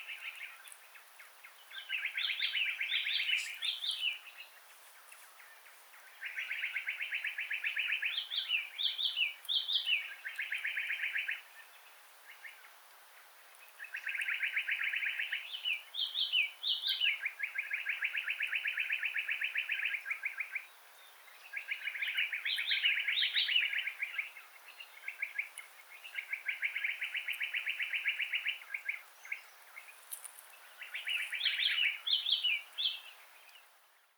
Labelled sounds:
Spot-breasted Parrotbill (Paradoxornis guttaticollis)
- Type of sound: song